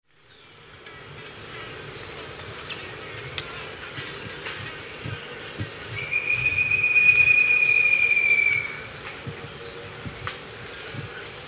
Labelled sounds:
Spot-crowned Antvireo (Dysithamnus puncticeps)
- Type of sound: song
- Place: Esmeraldas: old INEFAN house ("Roberto's Place"), Ecuador
- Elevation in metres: 910
- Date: 1997-05-08 08:55